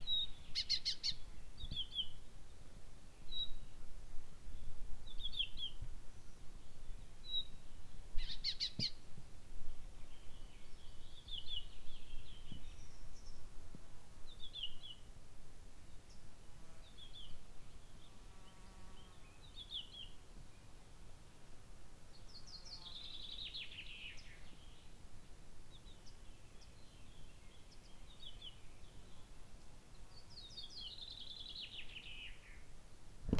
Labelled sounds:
Common Chaffinch (Fringilla coelebs)
- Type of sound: call, song
- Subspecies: moreletti
- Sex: male
- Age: adult
- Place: Lagoa da Lomba, Lajes das Flores, Azores, Portugal
- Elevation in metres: 650
- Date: 2023-05-29 12:55